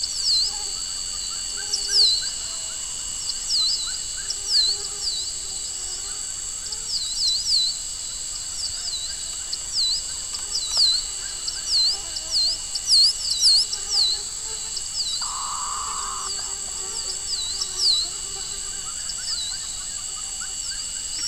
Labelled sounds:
Northern Potoo (Nyctibius jamaicensis)
- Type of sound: song
- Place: Las Choapas, Vera Cruz, Mexico
- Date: 2003-04-06 19:15
- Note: ID certainty 100%. (Archiv. tape 161 side B track 37 seq. D)